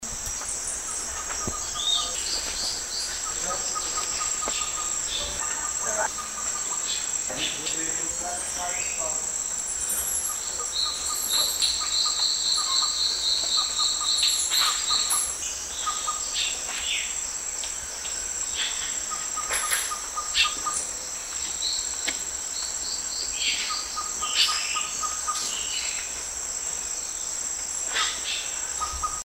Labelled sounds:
Slaty-tailed Trogon (Trogon massena)
- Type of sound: call
- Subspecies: hoffmanni
- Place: Las Esquinas Rainforest Lodge, Puntarenas, Costa Rica
- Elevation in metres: 150
- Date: 2012-07-04
- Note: some human noise from the dining hall, this bird not seen but a pair was seen around here on several occasions